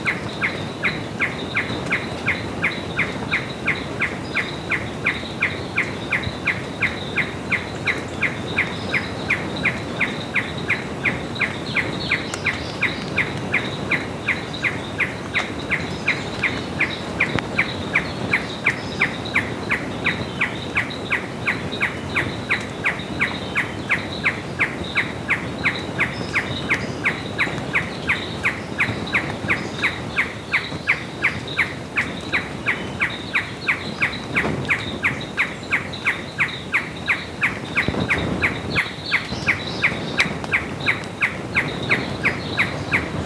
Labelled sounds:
Rufous-vented Tapaculo (Scytalopus femoralis)
- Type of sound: song
- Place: ECOAN Lodge, Abra Patricia, San Martin, Peru
- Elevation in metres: 2000
- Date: 2013-08-05 12:00